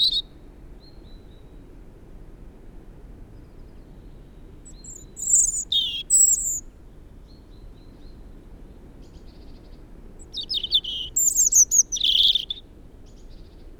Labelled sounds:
European Robin (Erithacus rubecula)
- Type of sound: song